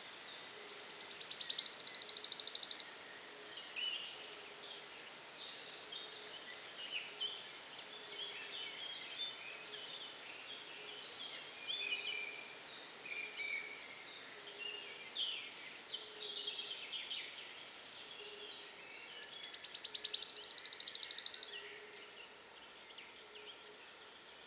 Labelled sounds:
Wood Warbler (Phylloscopus sibilatrix)
- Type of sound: song